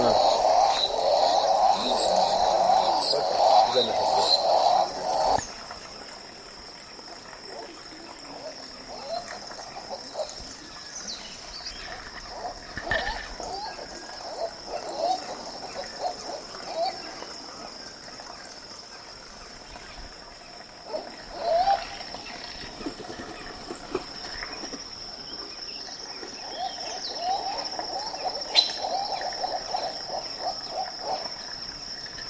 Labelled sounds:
White-cheeked Turaco (Menelikornis leucotis)
- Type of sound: song
- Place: Debre Libanos Monastery, Ethiopia
- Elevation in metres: 3000
- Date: 2018-11-25 16:00
- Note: Several birds making static like sound in response to playback